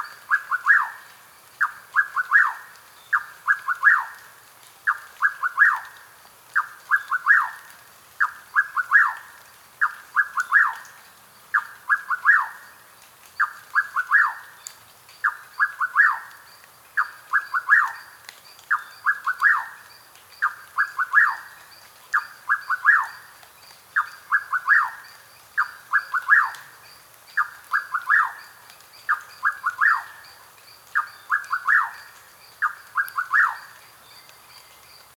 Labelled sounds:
Rufous Nightjar (Antrostomus rufus)
- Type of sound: song